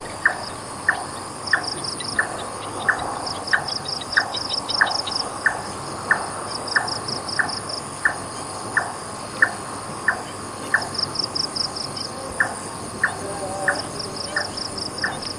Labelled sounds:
Large-tailed Nightjar (Caprimulgus macrurus)
- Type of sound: call
- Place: Meru Valley, Ipoh, Kinta, Perak, Malaysia
- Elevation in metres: 80
- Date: 2013-08-30 06:00